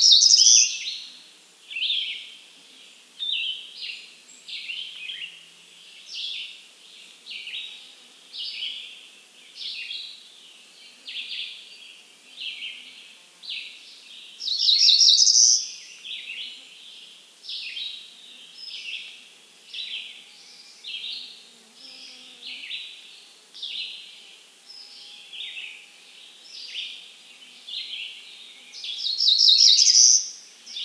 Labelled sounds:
Cerulean Warbler (Setophaga cerulea)
- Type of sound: song